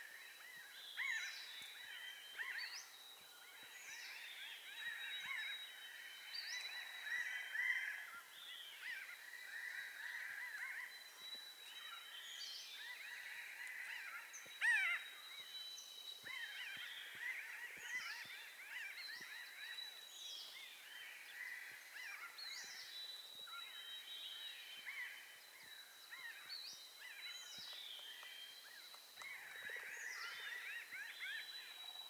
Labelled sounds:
Pinyon Jay (Gymnorhinus cyanocephalus)
- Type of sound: call